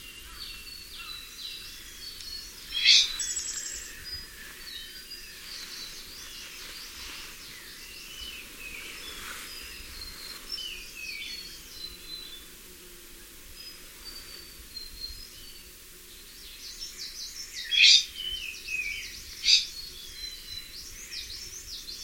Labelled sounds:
Golden Pheasant (Chrysolophus pictus)
- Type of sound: call
- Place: Foping Nature Reserve, Qinling Mountains, Shaanxi, China
- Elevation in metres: 1600
- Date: 2015-05-27 08:30